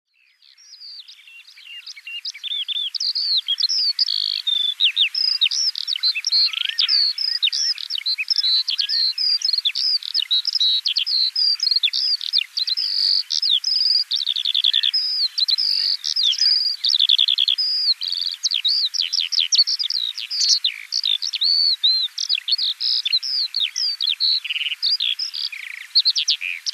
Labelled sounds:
Eurasian Skylark (Alauda arvensis)
- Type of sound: song
- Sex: male
- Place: Biervliet, Terneuzen, Zeeland, Netherlands
- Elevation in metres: 0
- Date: 2011-03-25 15:00
- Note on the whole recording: Locatie: Biervliet, Braakman natuurinrichting